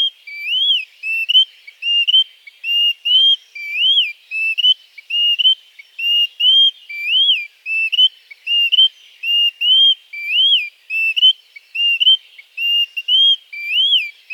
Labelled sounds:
Greater Pewee (Contopus pertinax)
- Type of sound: dawn song